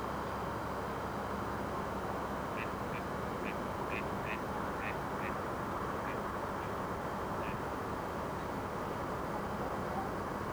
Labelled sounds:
Gadwall (Mareca strepera)
- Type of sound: nocturnal flight call
- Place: Plaça Vila VNG - Catalunya, Spain
- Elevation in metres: 20
- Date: 2023-11-23 00:18